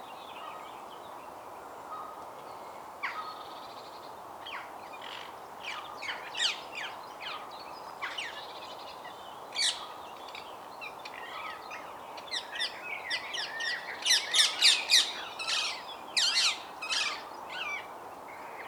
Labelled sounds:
Rose-ringed Parakeet (Psittacula krameri)
- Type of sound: call